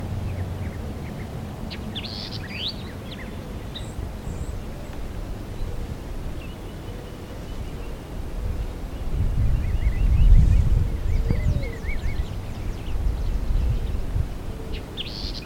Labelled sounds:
White-eyed Vireo (Vireo griseus)
- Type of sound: song
- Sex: male
- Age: adult
- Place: Brownsville, Cameron County, Texas, United States
- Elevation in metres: 0
- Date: 1999-04-11 10:00